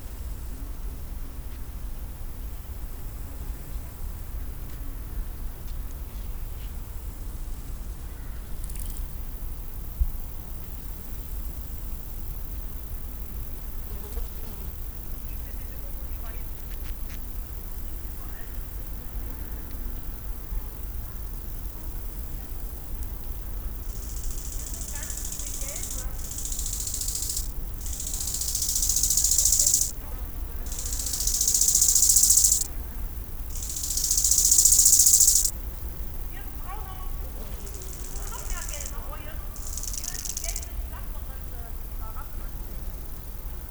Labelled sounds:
Chorthippus biguttulus
- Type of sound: courtship song